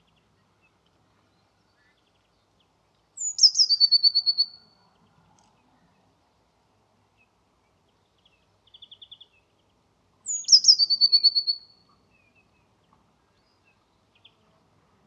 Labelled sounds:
Eurasian Blue Tit (Cyanistes caeruleus)
- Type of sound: song